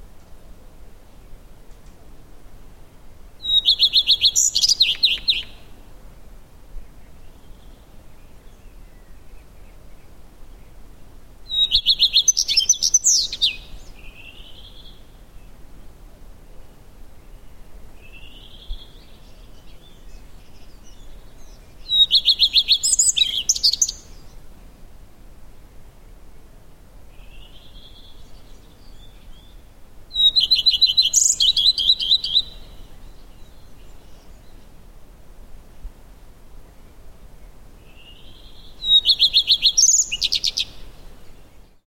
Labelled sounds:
Common Redstart (Phoenicurus phoenicurus)
- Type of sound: song